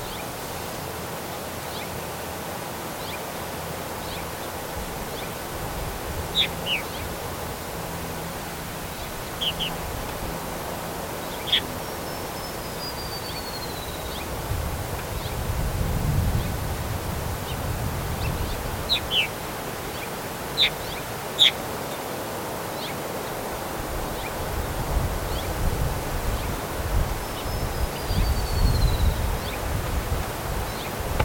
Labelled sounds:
Purple Martin (Progne subis)
- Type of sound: song